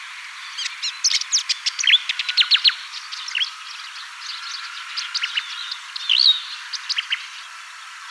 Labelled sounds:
Striated Grassbird (Megalurus palustris)
- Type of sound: song
- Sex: male
- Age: adult
- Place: fields near Bhalukpong, India
- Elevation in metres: 130
- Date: 2024-02-15 09:00